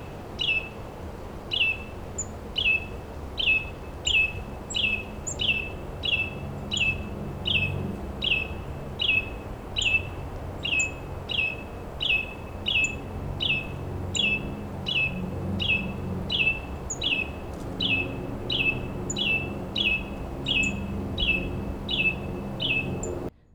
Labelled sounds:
Carolina Wren (Thryothorus ludovicianus)
- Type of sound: call